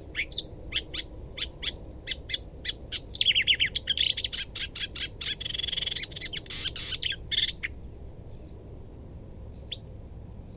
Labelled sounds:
Marsh Warbler (Acrocephalus palustris)
- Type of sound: song